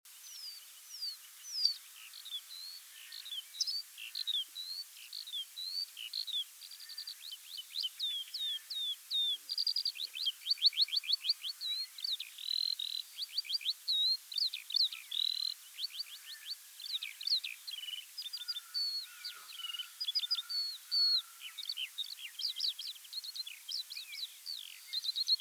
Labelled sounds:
Eurasian Skylark (Alauda arvensis)
- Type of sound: song
- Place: field near Egelsee, (near Hofstetten), Landsberg/Lech, Oberbayern, Bayern, Germany
- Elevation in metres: 700
- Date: 2012-03-04 10:23
- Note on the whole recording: after a call-like start this lark sings a special phrase, which it repeats very often: at 00:02, 00:19, 01:.14 min. This phrase also was to her one year before from larks at the same location. Compare XC380390